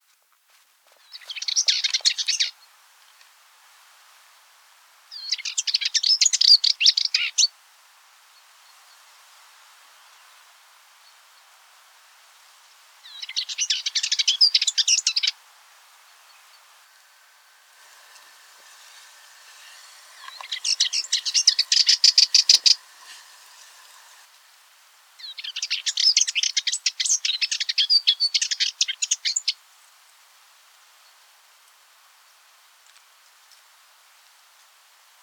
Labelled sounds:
Eastern Subalpine Warbler (Curruca cantillans)
- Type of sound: call, song
- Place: Località Poderone, Magliano in Toscana, Grosseto, Italy
- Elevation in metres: 130
- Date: 2006-04-01 13:00